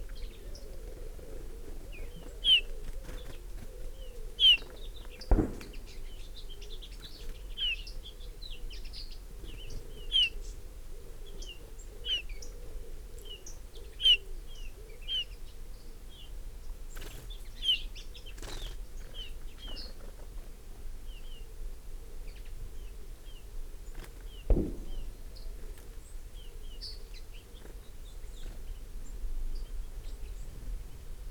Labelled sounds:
Eurasian Bullfinch (Pyrrhula pyrrhula)
- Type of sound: call
- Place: Ryedale District (near Helperthorpe), North Yorkshire, England, United Kingdom
- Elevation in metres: 80
- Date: 2012-08-12 06:48